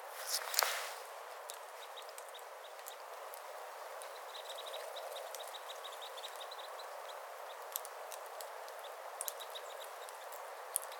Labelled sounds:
Red Crossbill (Loxia curvirostra)
- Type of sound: call